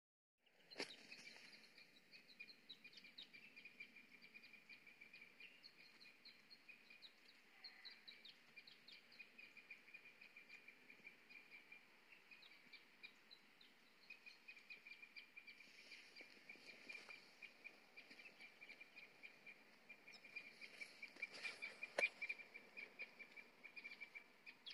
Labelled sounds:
Red Crossbill (Loxia curvirostra)
- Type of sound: flight call
- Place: Victoria, Capital, British Columbia, Canada
- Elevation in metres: 10
- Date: 2017-11-16 09:30
- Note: 12 birds foraging about 10 feet above head